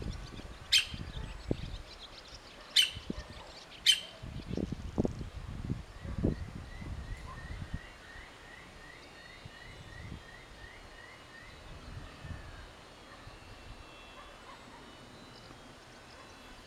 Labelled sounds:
Syrian Woodpecker (Dendrocopos syriacus)
- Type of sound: call